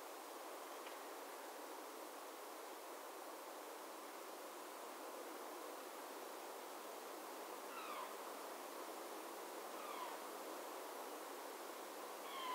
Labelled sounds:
Eurasian Jay (Garrulus glandarius)
- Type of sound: call